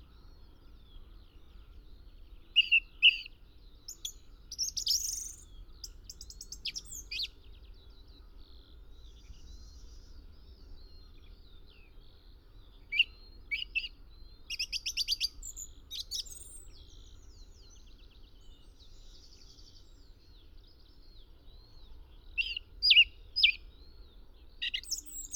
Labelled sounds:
Song Thrush (Turdus philomelos)
- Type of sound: song